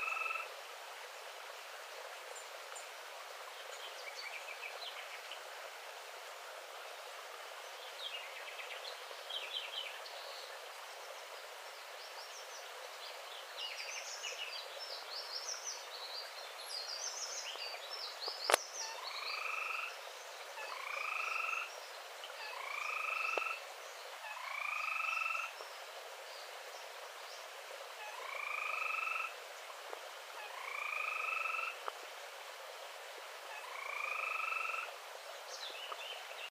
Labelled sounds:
Pale-bellied Tapaculo (Scytalopus griseicollis)
- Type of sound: song